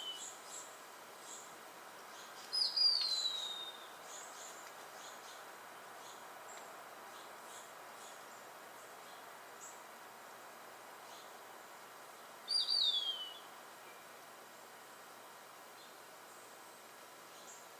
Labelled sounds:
Mississippi Kite (Ictinia mississippiensis)